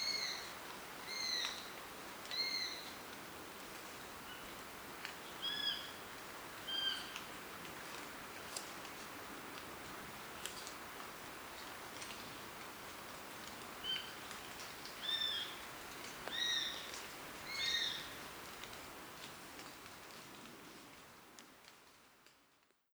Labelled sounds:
Eurasian Sparrowhawk (Accipiter nisus)